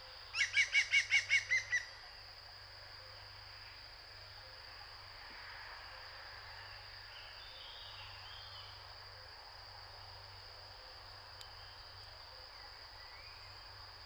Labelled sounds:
European Green Woodpecker (Picus viridis)
- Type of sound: song